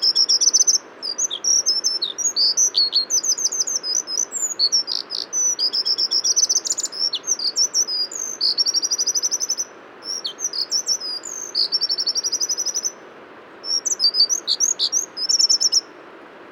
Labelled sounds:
Plumbeous Water Redstart (Phoenicurus fuliginosus)
- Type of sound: song